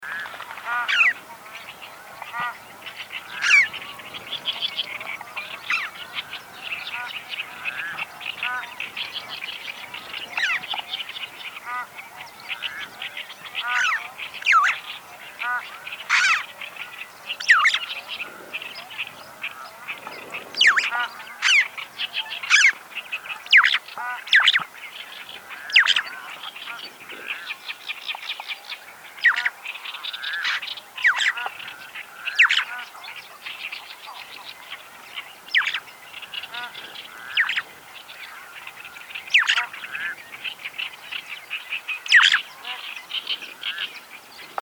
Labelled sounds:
Red-billed Chough (Pyrrhocorax pyrrhocorax)
- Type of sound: call
- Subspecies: centralis
- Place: Elsen Tasarkhai wetland, Tariat, Arkhangai, Mongolia
- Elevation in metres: 2100
- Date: 2017-06-02 07:12